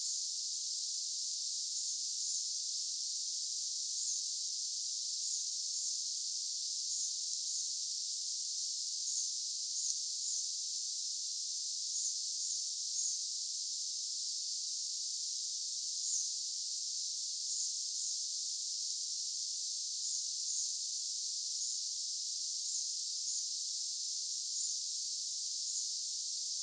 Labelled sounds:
Hawfinch (Coccothraustes coccothraustes)
- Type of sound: call